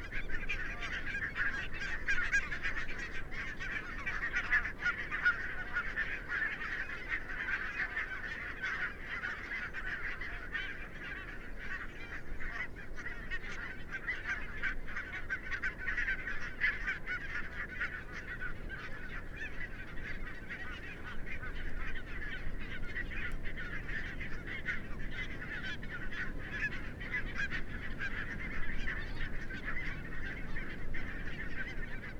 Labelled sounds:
Barnacle Goose (Branta leucopsis)